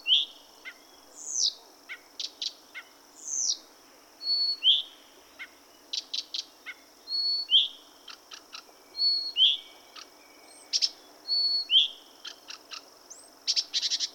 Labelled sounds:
Blyth's Reed Warbler (Acrocephalus dumetorum)